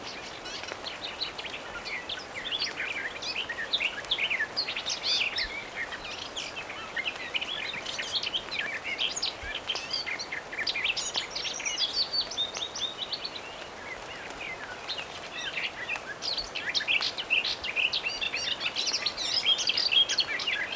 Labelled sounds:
Garden Warbler (Sylvia borin)
- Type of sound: song
- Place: Gedser, Danmarksgade, Denmark
- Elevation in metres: 8
- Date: 2010-05-24 11:45
- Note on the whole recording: A bit of drizzle throughout the recording. Rather variable - in fact so much that one might think it is something else?